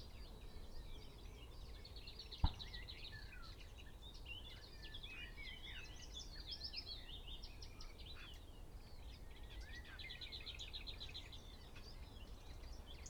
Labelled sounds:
Willow Warbler (Phylloscopus trochilus)
- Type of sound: song